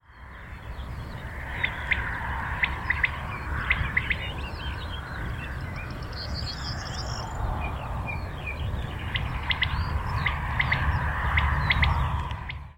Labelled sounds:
Common Quail (Coturnix coturnix)
- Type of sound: song
- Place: Berlin, Berlin, Germany
- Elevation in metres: 70
- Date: 2012-05-20 00:00